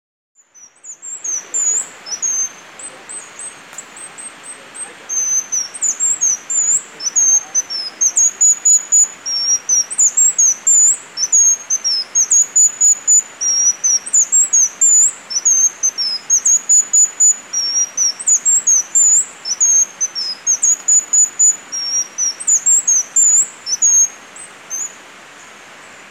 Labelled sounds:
Sooty-faced Finch (Arremon crassirostris)
- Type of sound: song
- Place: Monserrat, Coronado, San Jose, Costa Rica
- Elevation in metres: 1700
- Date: 2016-09-24 17:30